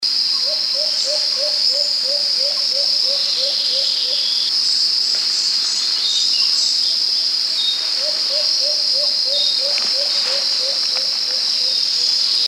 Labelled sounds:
Bar-tailed Cuckoo-Dove (Macropygia nigrirostris)
- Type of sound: song
- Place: Varirata National Park, National Capital District, Papua New Guinea
- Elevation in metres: 850
- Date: 1990-07-07 07:00